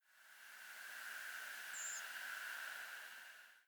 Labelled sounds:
Redwing (Turdus iliacus)
- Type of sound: flight call, nocturnal flight call
- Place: Tychy Hetmańska (near Tychy), Tychy, śląskie, Poland
- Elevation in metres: 260
- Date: 2020-03-17 19:54
- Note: Nocturnal recording in the city, high pass filter 3000 Hz 12 dB, ZOOM H1n